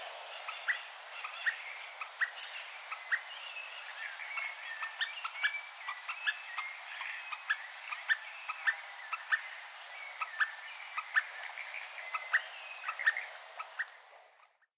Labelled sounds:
Shear-tailed Grey Tyrant (Muscipipra vetula)
- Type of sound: call
- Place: Itatiaia National Park - Agulhas Negras road, Brazil
- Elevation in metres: 2100
- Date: 2016-09-18 16:30